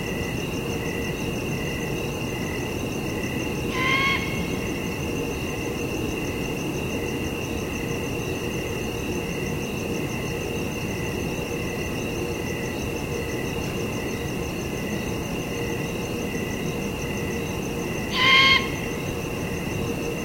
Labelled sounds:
Great Horned Owl (Bubo virginianus)
- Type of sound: begging call